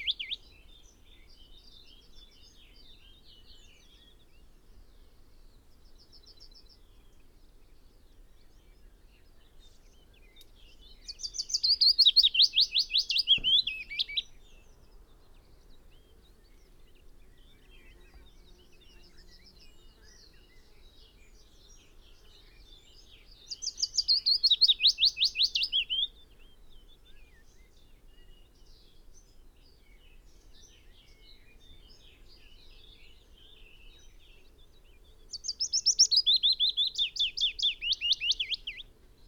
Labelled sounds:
Willow Warbler (Phylloscopus trochilus)